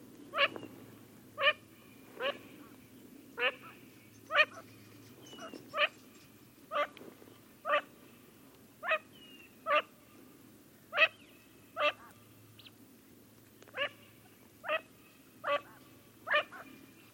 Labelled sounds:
Andean Teal (Anas andium)
- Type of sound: call
- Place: PNN Sumapáz, laguna de Chisacá, Colombia
- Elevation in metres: 3700
- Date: 2017-01-18 08:00